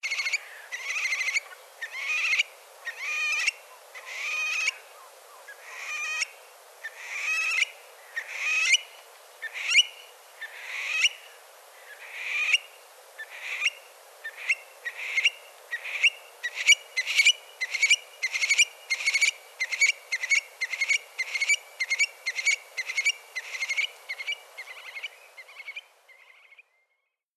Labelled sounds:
Eurasian Stone-curlew (Burhinus oedicnemus)
- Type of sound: call
- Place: Cabras, Provincia di Oristano, Sardegna, Italy
- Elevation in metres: 20
- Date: 2017-05-14 08:00
- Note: agitated calls same ind. as XC370641